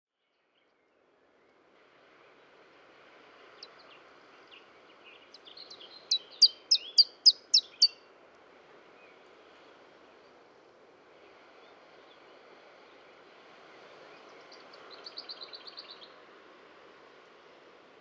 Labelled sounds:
Iberian Chiffchaff (Phylloscopus ibericus)
- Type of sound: song
- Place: Vargö, Styrsö Göteborg, Sweden
- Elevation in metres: 10
- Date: 2015-05-20 14:09